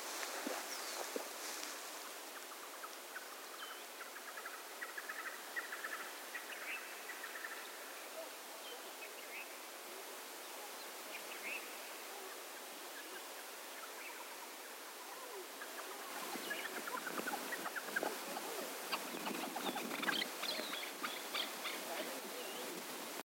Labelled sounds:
Philby's Partridge (Alectoris philbyi)
- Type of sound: call